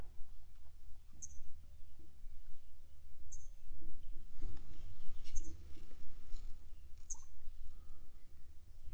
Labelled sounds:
Arctic Warbler (Phylloscopus borealis)
- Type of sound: call
- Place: Lamaiin Hiid, Saixan-Ovoo, Dundgovi, Mongolia
- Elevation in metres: 1300
- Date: 2023-05-26 06:21